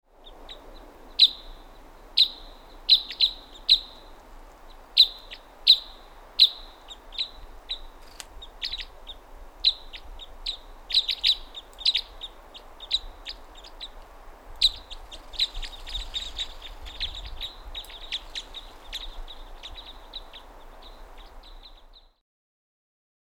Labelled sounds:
Red Crossbill (Loxia curvirostra)
- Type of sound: call, flight call
- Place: Gmina Lipowiec Kościelny, mławski, mazowieckie, Poland
- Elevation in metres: 170
- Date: 2017-02-26 11:00
- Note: Types A, B, C and X. In the larch woods